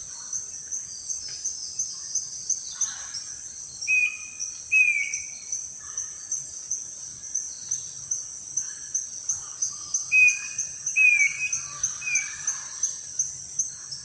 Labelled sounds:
Chestnut-backed Antbird (Poliocrania exsul)
- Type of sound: song